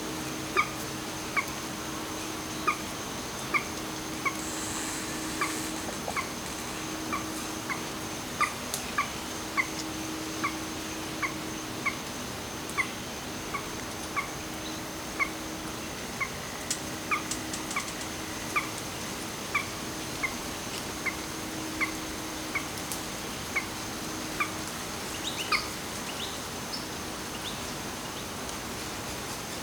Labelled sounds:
Common Moorhen (Gallinula chloropus)
- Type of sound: call
- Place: Santiago (near Tavira), Tavira, Faro, Portugal
- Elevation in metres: 10
- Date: 2019-07-12 10:47